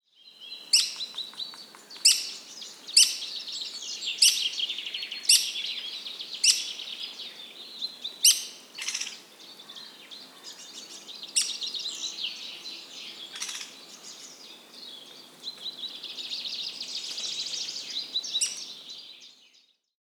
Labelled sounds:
Great Spotted Woodpecker (Dendrocopos major)
- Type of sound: call
- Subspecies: poelzami
- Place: Darkesh, Maneh Va Samalqan, North Khorasan Province, Iran
- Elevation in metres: 1600
- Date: 2022-04-30 09:50